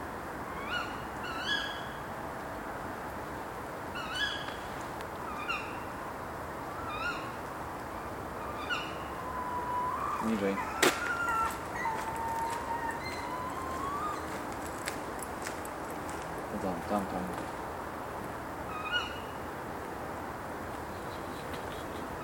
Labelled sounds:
Tawny Owl (Strix aluco)
- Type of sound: call